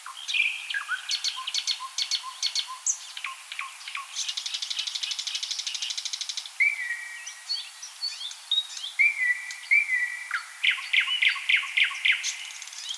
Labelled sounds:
Thrush Nightingale (Luscinia luscinia)
- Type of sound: song